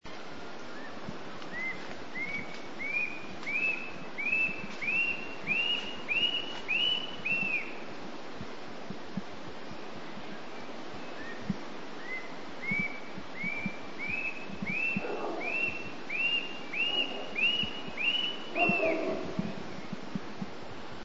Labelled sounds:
Grey-hooded Attila (Attila rufus)
- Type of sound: song
- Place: Garrafao, Brazil